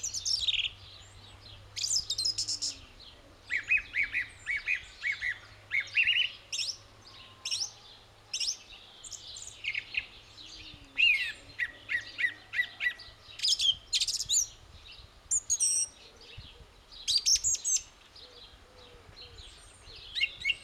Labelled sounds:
Song Thrush (Turdus philomelos)
- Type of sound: song